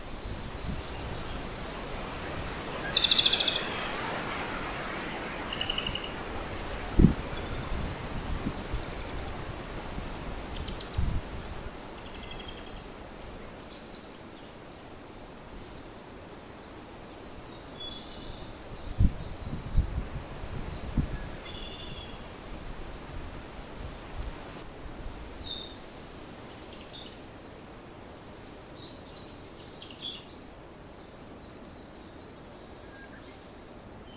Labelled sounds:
Japanese Robin (Larvivora akahige)
- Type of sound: song
- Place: Akokokko Forest Station, Myakejima, Izu Islands, Japan
- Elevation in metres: 20
- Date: 2013-05-31 09:30